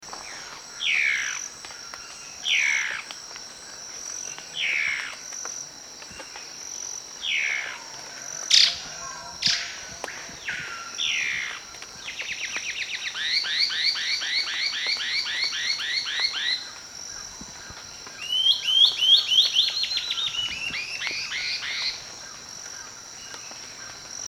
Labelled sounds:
White-cheeked Antbird (Gymnopithys leucaspis)
- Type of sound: call, song
- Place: Novo Airão, State of Amazonas, Brazil
- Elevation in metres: 70
- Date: 2019-08-08 07:00